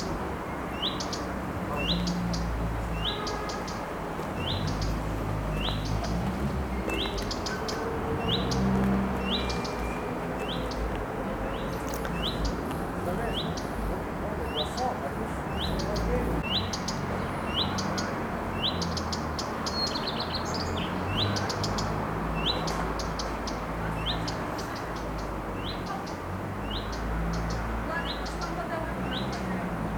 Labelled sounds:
Common Redstart (Phoenicurus phoenicurus)
- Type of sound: alarm call